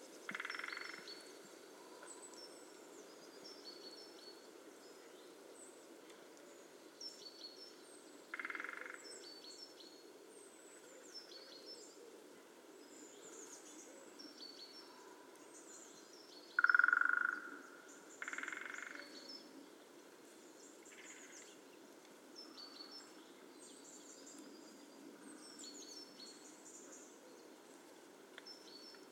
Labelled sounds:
Great Spotted Woodpecker (Dendrocopos major)
- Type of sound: drumming